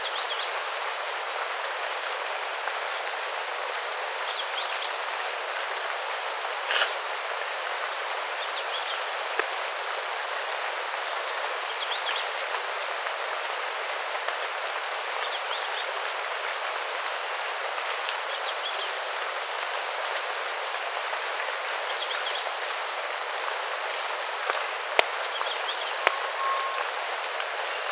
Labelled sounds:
Green-and-gold Tanager (Tangara schrankii)
- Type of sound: call